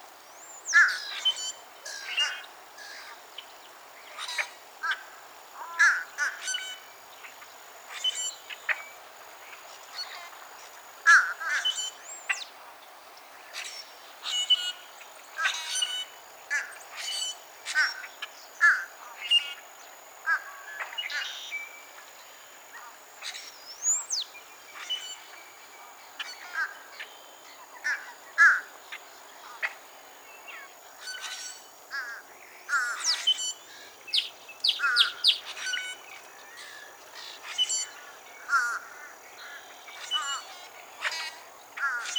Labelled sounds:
Fish Crow (Corvus ossifragus)
- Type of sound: flight call